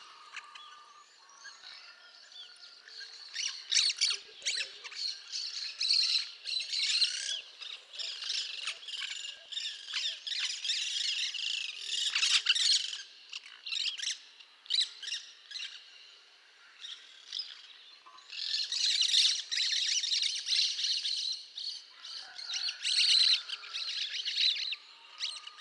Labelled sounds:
Cliff Parakeet (Myiopsitta luchsi)
- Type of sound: call